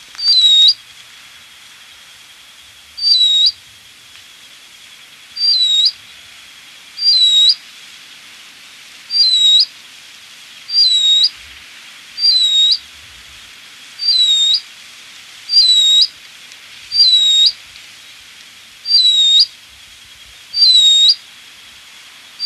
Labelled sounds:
Band-winged Nightjar (Systellura longirostris)
- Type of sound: song